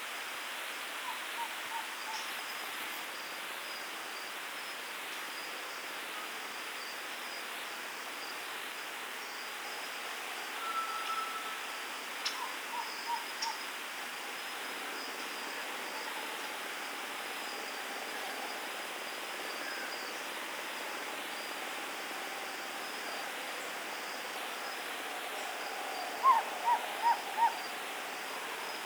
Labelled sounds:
Black-capped Screech Owl (Megascops atricapilla)
- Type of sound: call
- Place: Praia do Abraão, Ilha Grande, Angra dos Reis, Rio de Janeiro, Brazil
- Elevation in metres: 720
- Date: 1997-06-11 17:40
- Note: DCB 166-5